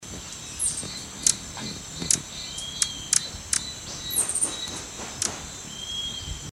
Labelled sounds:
White-necked Jacobin (Florisuga mellivora)
- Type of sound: call
- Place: Esmeraldas: Canandé, Ecuador
- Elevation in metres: 350
- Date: 2007-03-24 08:30